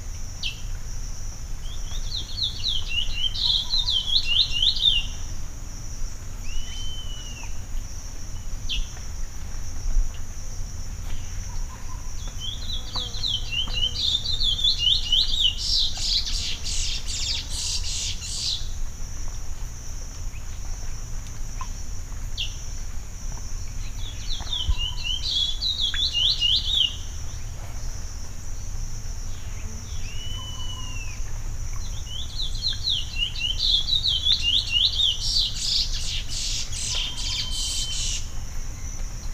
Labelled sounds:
Chestnut-bellied Seed Finch (Sporophila angolensis)